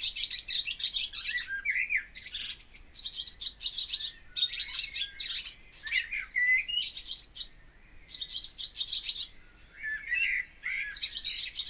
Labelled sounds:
Barn Swallow (Hirundo rustica)
- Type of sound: song